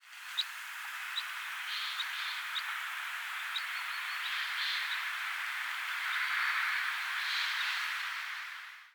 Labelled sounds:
Red Crossbill (Loxia curvirostra)
- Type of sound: flight call
- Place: Vuosaari, Helsinki, Uusimaa, Finland
- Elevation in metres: 40
- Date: 2021-11-11 08:00
- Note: Flight call type N5